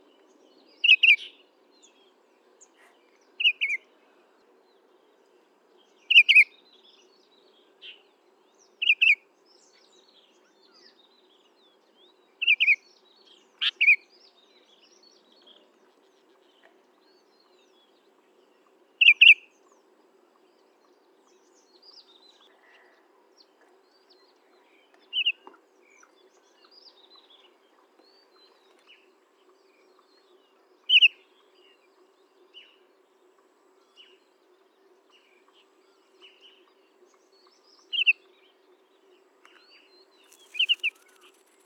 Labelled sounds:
Sooty-headed Bulbul (Pycnonotus aurigaster)
- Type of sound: song
- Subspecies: chrysorrhoides
- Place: San Tin Fishponds, New Territories, Hong Kong, China
- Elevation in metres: 10
- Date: 2020-04-09 08:00
- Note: One bird in fishpond area. 8dB NR, 12 dB HP 600Hz